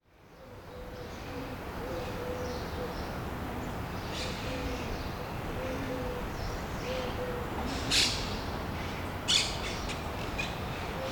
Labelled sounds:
Monk Parakeet (Myiopsitta monachus)
- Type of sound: call, flight call
- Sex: female, male
- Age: adult
- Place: Costa del Sol (near Fuengirola), Málaga, Andalusia, Spain
- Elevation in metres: 10
- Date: 2023-02-18 08:30
- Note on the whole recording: Group feeding in suburban park